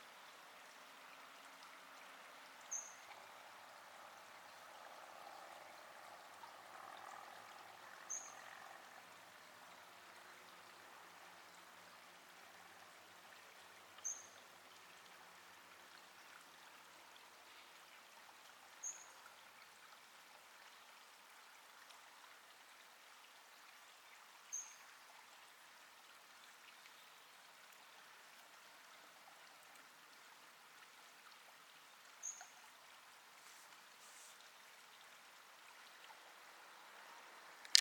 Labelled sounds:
Cordilleran Flycatcher (Empidonax occidentalis)
- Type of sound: call